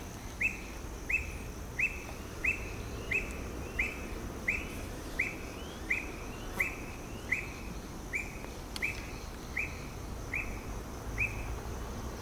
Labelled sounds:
Squirrel Cuckoo (Piaya cayana)
- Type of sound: song
- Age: adult
- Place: São Sebastião, Praia da Juréia São Paulo-SP Brasil, Brazil
- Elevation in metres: 10
- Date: 2022-09-27 12:30
- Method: in the hand